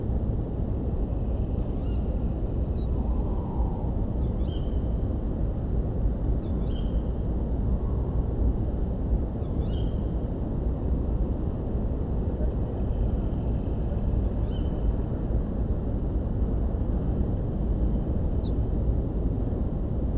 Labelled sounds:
Ortolan Bunting (Emberiza hortulana)
- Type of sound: nocturnal flight call
- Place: Tarnos, Landes, Nouvelle-Aquitaine, France
- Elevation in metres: 40
- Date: 2020-08-21 03:20
- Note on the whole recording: 3 "tslew" at : 0:02, 0:18, 0:54 Filters used : high pass filter : 1500 kHz - 12 dB, amplify : 15dB, fade in, fade out